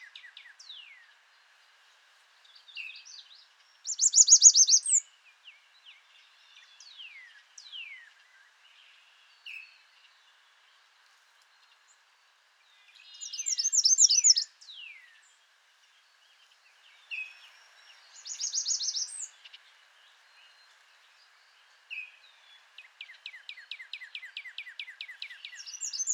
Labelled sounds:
American Redstart (Setophaga ruticilla)
- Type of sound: subsong